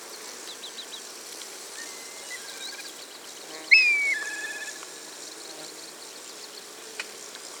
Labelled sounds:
Black Kite (Milvus migrans)
- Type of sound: call, flight call
- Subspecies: lineatus
- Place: Bol'shaya Rechka, Irkutsky District, Irkutskaya oblast', Russian Federation
- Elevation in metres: 460
- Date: 2019-06-29 08:00